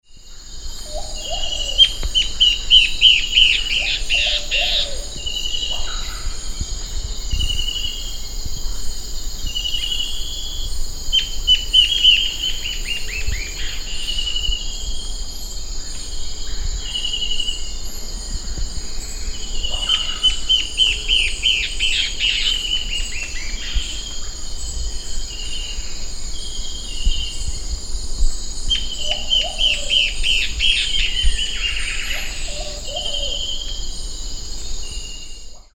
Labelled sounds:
Peruvian Warbling Antbird (Hypocnemis peruviana)
- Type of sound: song
- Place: Ceiba Tops, Loreto, Peru
- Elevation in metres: 100
- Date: 2008-12-26 6:00